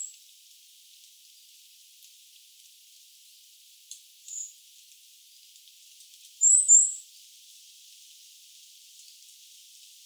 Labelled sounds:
Goldcrest (Regulus regulus)
- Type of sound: call